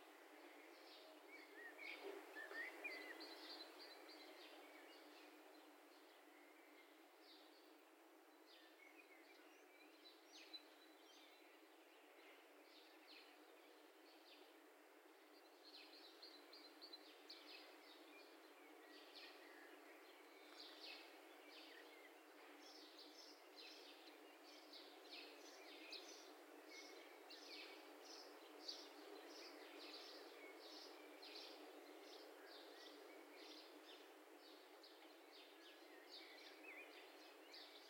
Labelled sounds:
House Sparrow (Passer domesticus)